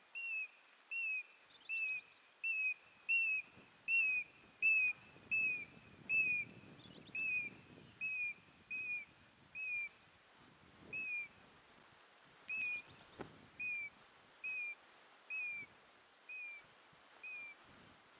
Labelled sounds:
African Grey Hornbill (Lophoceros nasutus)
- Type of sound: song
- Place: Galdessa Camp, Tsavo, Taita-Taveta County, Kenya
- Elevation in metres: 340
- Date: 2015-10-23 09:00